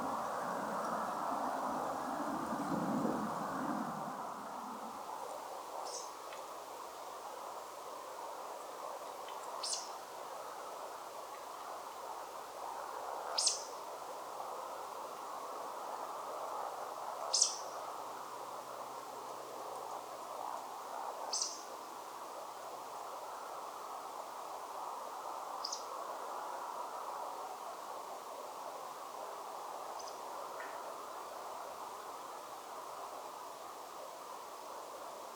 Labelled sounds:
Eurasian Woodcock (Scolopax rusticola)